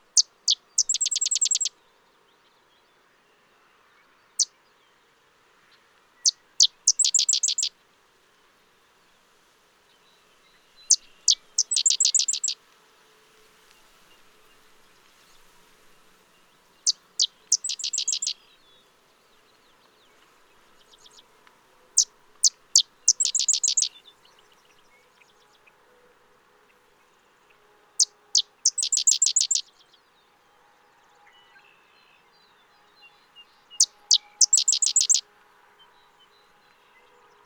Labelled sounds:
Sedge Wren (Cistothorus stellaris)